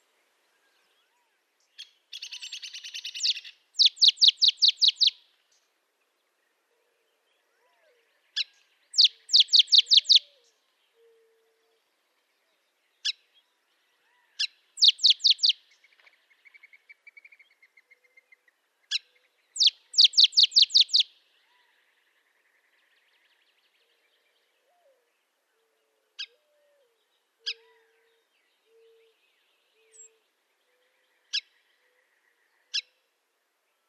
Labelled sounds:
Canyon Towhee (Melozone fusca)